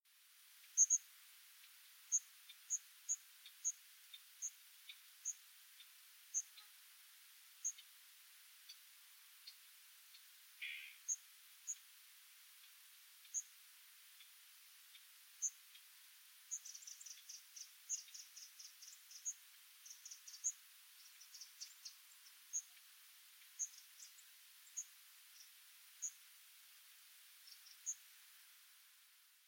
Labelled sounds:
Dunnock (Prunella modularis)
- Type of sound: call
- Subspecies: occidentalis
- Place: Port Eynon, Gower, Wales, United Kingdom
- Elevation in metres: 2
- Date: 2016-07-31 08:30